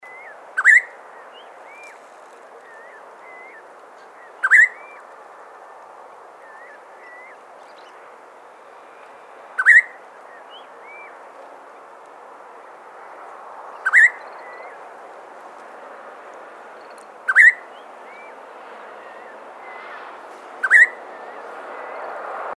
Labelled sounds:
Black-streaked Scimitar Babbler (Erythrogenys gravivox)
- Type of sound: song
- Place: Jiuzhaigou (town), Sichuan, China
- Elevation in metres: 2000
- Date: 2006-05-16 17:00
- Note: Response to playback of XC23420